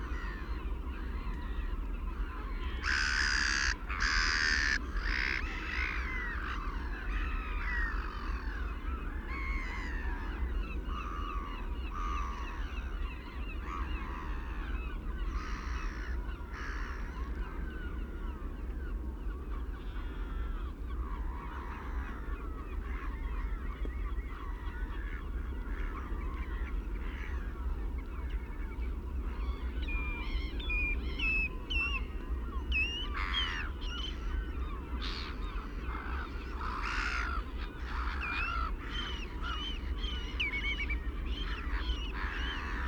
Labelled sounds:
Black-headed Gull (Chroicocephalus ridibundus)